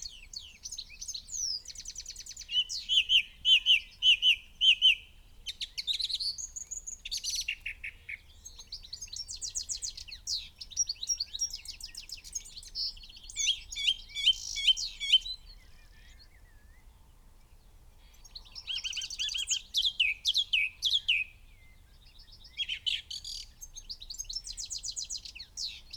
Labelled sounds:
Song Thrush (Turdus philomelos)
- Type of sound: song